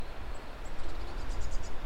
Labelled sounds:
Eurasian Blue Tit (Cyanistes caeruleus)
- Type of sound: call
- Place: Baix Empordà (near Begur), Girona, Catalunya, Spain
- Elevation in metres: 90
- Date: 2020-07-05 11:30